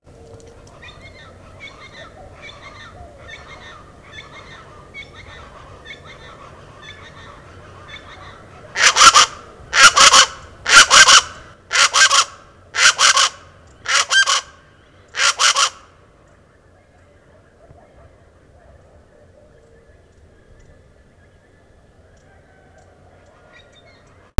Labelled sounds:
Plain Chachalaca (Ortalis vetula)
- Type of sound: song
- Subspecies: pallidiventris
- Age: adult
- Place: Localidad Camino San Antonio Chel - San Miguel Chac, Mexico
- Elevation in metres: 0
- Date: 2024-01-31 09:00